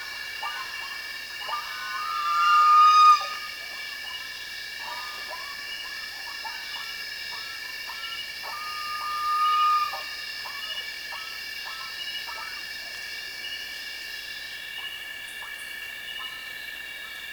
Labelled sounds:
Cauca Guan (Penelope perspicax)